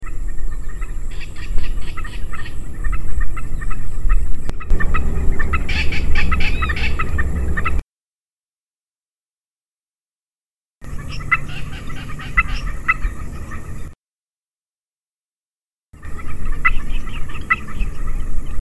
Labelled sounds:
Least Bittern (Ixobrychus exilis)
- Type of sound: call
- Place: PM Mexico Minatitlan, refineria de SAnta Alejandrina, Veracruz
- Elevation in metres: 10
- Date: 2012-09-29 19:30